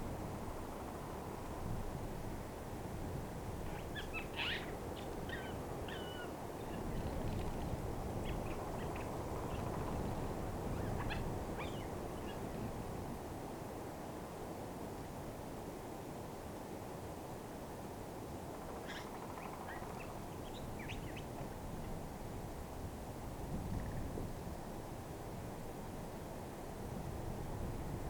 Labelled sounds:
Siberian Jay (Perisoreus infaustus)